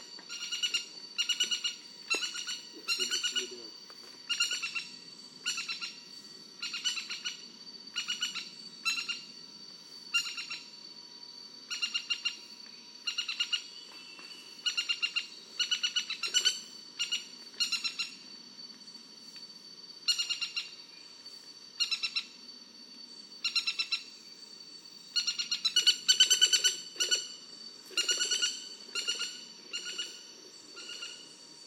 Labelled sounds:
Yellow-faced Flameback (Chrysocolaptes xanthocephalus)
- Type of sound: call
- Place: Libertad (near Buruanga), Aklan, Western Visayas, Philippines
- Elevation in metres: 360
- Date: 2017-05-27 08:30